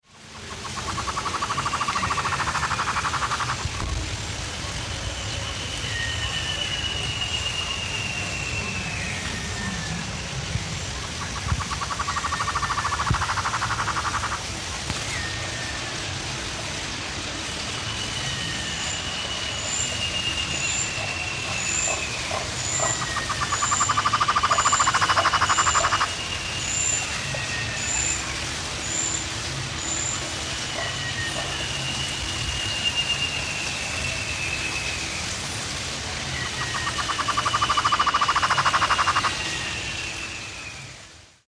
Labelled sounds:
Amazonian Antshrike (Thamnophilus amazonicus)
- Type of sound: song
- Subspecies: obscurus
- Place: Brazil Serra dos Carajás, Pará, Brazil
- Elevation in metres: 400
- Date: 2002-02-04 12:00